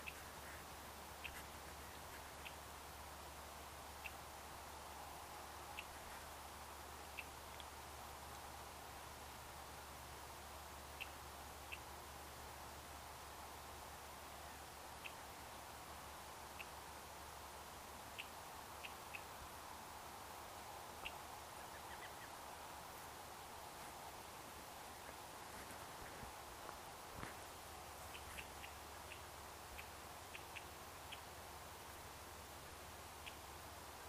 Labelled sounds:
Red-winged Blackbird (Agelaius phoeniceus)
- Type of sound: call
- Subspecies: phoeniceus
- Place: Croton Point Park, Croton-on-Hudson, Westchester County, New York, United States
- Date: 2012-03-17 15:30
- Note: A single bird giving this same vocalization several times. The rate of calling increases toward the end as he flies off